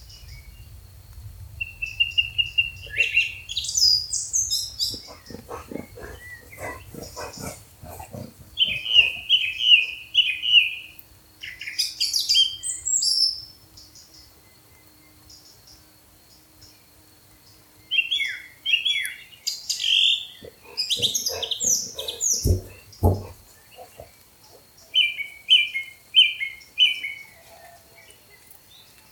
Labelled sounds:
Song Thrush (Turdus philomelos)
- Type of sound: song